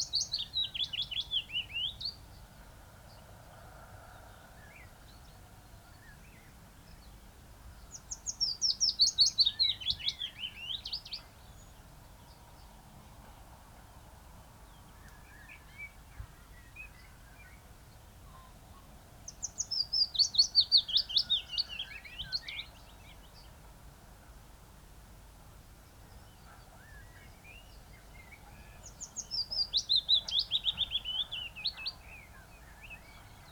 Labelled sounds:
Willow Warbler (Phylloscopus trochilus)
- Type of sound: song